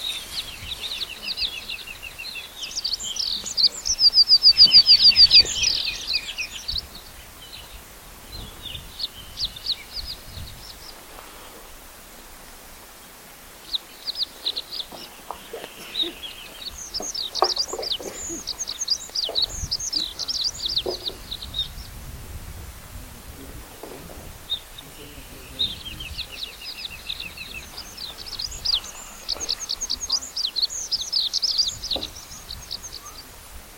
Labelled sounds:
Rosy Pipit (Anthus roseatus)
- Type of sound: song
- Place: Kanda Shan Pass, Qinghai, China
- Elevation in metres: 4300
- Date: 2014-07-07 08:30